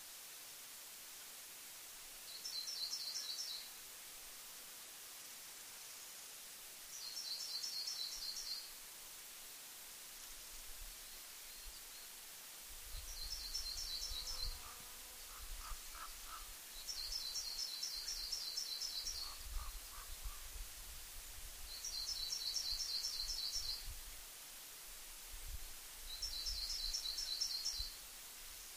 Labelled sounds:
Coal Tit (Periparus ater)